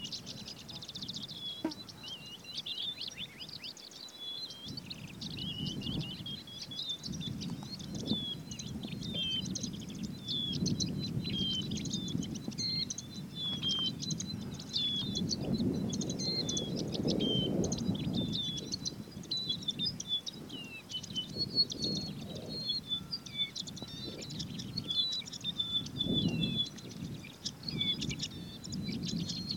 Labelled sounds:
Melodious Lark (Mirafra cheniana)
- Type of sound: song